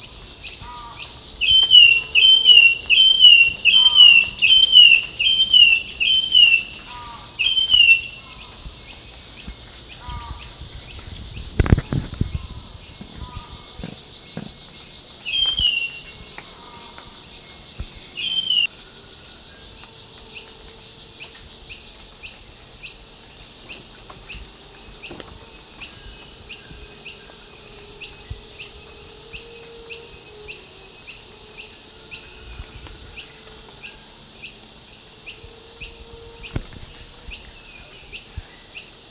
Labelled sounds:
Long-billed Hermit (Phaethornis longirostris)
- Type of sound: song